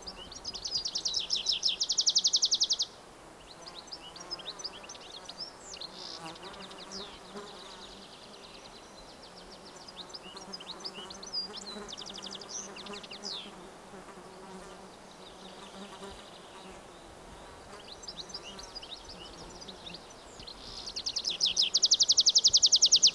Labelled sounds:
Tree Pipit (Anthus trivialis)
- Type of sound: song